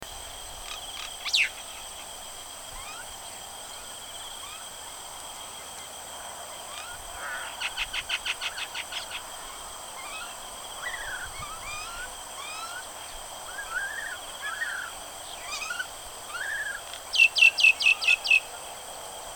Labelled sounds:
Common Myna (Acridotheres tristis)
- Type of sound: call
- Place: Betikama, Honiara, Capital Territory, Solomon Islands
- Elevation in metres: 10
- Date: 2015-10-01 07:01